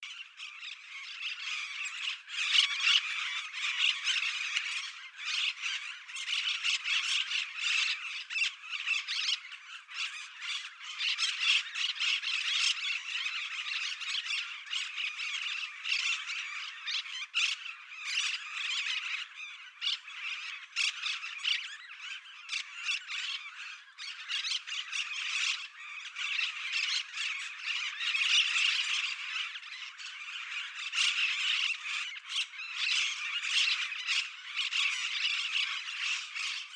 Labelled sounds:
Austral Parakeet (Enicognathus ferrugineus)
- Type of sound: call
- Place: Chonchi, Chiloe, X Región, Chile
- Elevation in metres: 10
- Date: 2015-04-22 10:00
- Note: calls from large flock